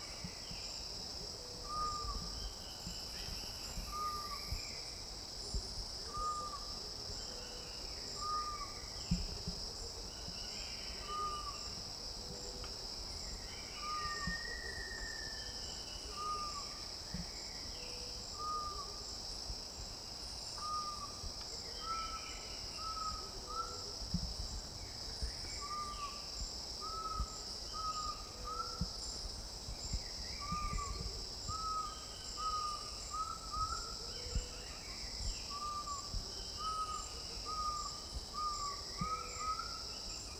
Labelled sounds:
Tawny-faced Quail (Rhynchortyx cinctus)
- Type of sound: song